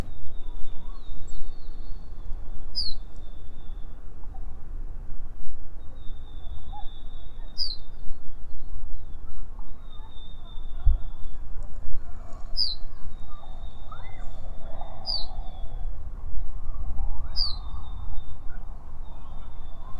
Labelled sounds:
Pine Bunting (Emberiza leucocephalos)
- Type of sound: call
- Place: Bogdain Khid, Bayanzu'rx, Ulaanbaatar, Mongolia
- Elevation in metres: 1700
- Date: 2023-05-21 18:03